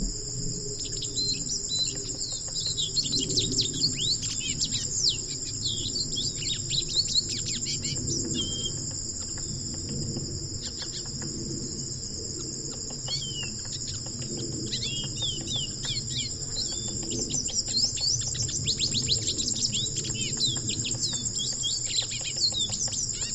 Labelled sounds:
Lesser Goldfinch (Spinus psaltria)
- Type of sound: song
- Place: Presa de los carros, Chietla, Puebla, Mexico
- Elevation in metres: 1100
- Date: 2016-07-13 19:00